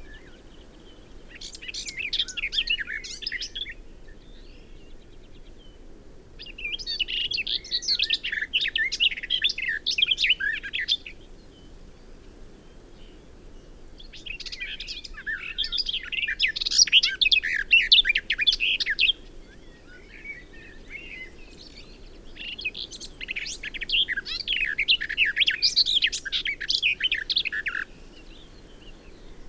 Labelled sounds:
Garden Warbler (Sylvia borin)
- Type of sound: song